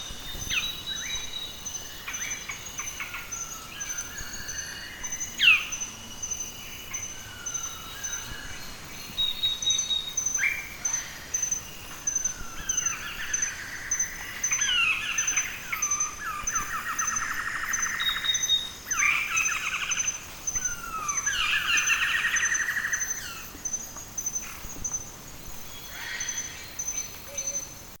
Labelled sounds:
Common Paradise Kingfisher (Tanysiptera galatea)
- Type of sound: call
- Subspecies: galatea
- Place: Batanta Island, Papua Barat, Indonesia
- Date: 1997-08-21 00:00